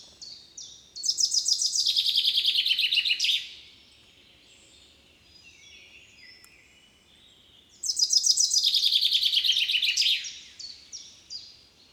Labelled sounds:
Common Chaffinch (Fringilla coelebs)
- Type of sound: song